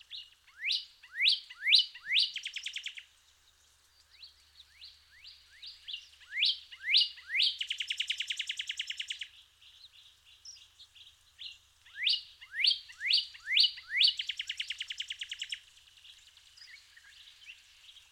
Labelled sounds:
Northern Cardinal (Cardinalis cardinalis)
- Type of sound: song